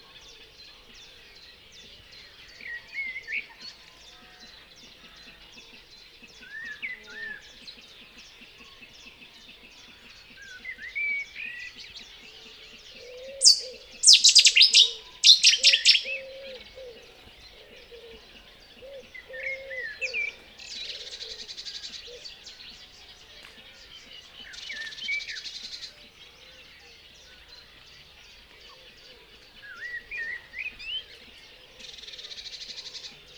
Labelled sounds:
Cetti's Warbler (Cettia cetti)
- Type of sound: song